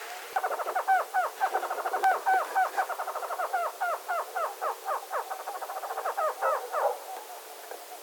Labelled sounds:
Tropical Screech Owl (Megascops choliba)
- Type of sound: song
- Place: José de la Quintana, Santa María, Córdoba, Argentina
- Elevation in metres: 500
- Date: 2023-07-29 21:00